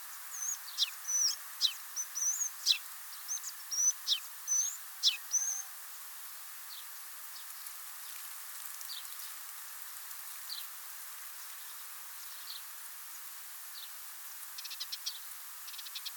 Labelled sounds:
Melodious Warbler (Hippolais polyglotta)